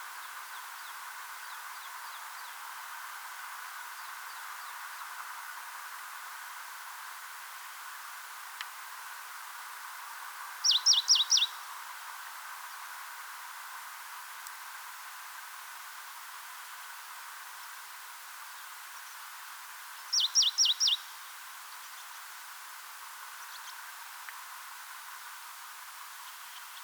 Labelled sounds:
Dusky Warbler (Phylloscopus fuscatus)
- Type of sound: song